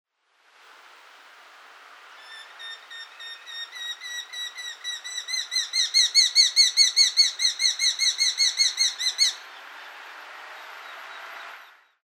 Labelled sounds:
Eurasian Hobby (Falco subbuteo)
- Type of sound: call
- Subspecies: subbuteo
- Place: Korgalzhyn, Akmola, Kazakhstan
- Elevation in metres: 320
- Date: 2013-05-12 19:00